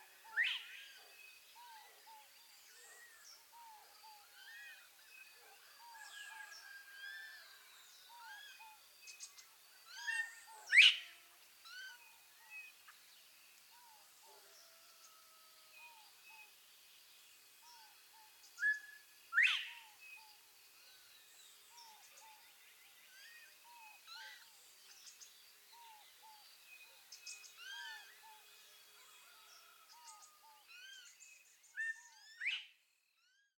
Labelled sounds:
Northern Bobwhite (Colinus virginianus)
- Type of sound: song